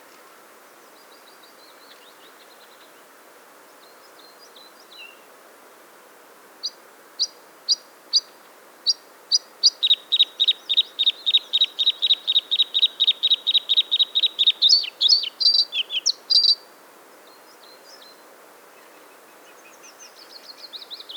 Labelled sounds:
Bluethroat (Luscinia svecica)
- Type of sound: song